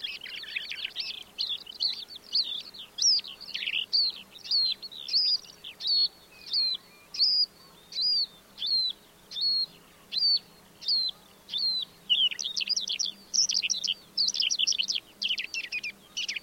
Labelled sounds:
Asian Short-toed Lark (Alaudala cheleensis)
- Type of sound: song